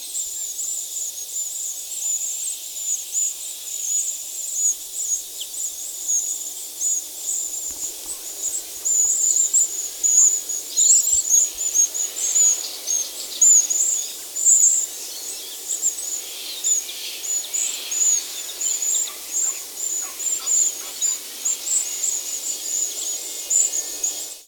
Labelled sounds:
Red-browed Finch (Neochmia temporalis)
- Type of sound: call
- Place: Wolli Creek, New South Wales, Australia
- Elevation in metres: 20
- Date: 2017-05-09 17:00
- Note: Small flock of birds